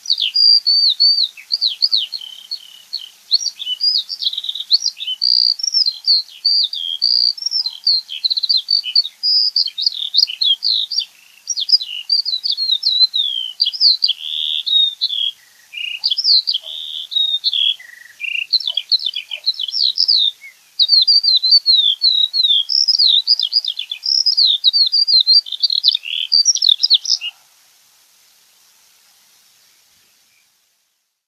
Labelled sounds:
Eurasian Skylark (Alauda arvensis)
- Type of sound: song